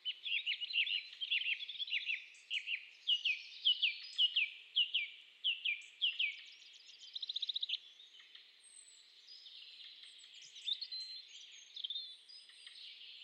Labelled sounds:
Ring Ouzel (Turdus torquatus)
- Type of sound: song